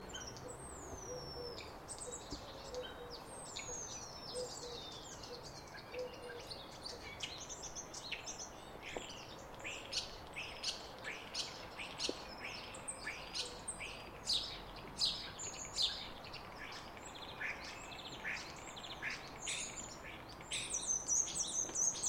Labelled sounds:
Common Starling (Sturnus vulgaris)
- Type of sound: song
- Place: Poitiers, Vienne, Nouvelle-Aquitaine, France
- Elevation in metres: 110
- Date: 2020-02-12 16:00
- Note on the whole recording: Suburban area